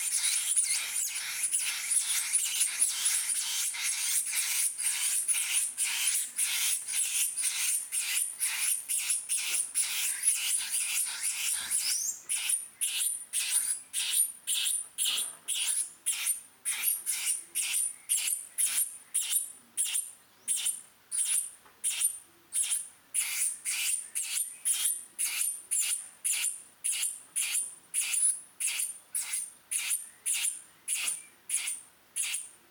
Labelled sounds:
Palm Tanager (Thraupis palmarum)
- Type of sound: begging call